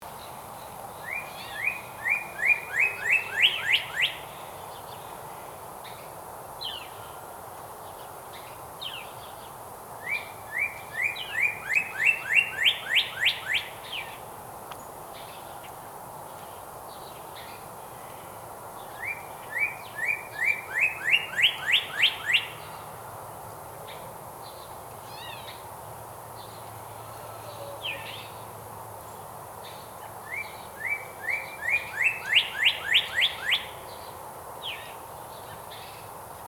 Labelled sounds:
Northern Cardinal (Cardinalis cardinalis)
- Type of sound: song
- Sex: male
- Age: adult
- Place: DeWitt (near East Syracuse), Onondaga County, New York, United States
- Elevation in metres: 130
- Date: 2024-03-08 10:00
- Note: About 15m away in suburban yard